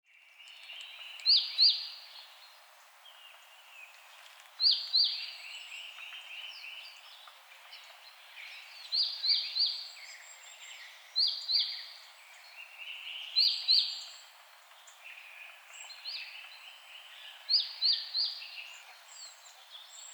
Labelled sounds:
Great Tit (Parus major)
- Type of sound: call, imitation
- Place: Gmina Iłowo-Osada (near Iłowo-Osada), Działdowo County, Warmian-Masurian Voivodeship, Poland
- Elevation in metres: 170
- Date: 2014-03-22 09:30
- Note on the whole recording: Two birds - female and male. Habitat: old mixed forest. Mimicry of Common Chiffchaff's (Phylloscopus collybita) sweeoo call